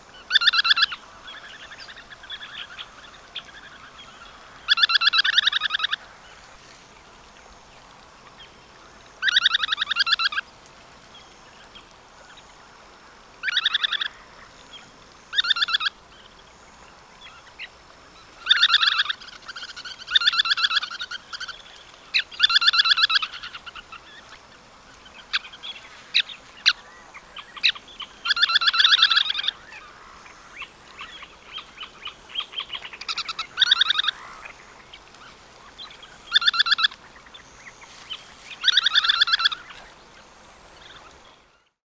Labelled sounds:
Semipalmated Sandpiper (Calidris pusilla)
- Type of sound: call